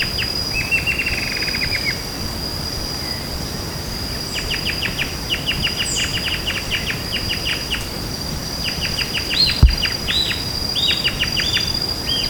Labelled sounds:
Rufous-margined Antwren (Herpsilochmus rufimarginatus)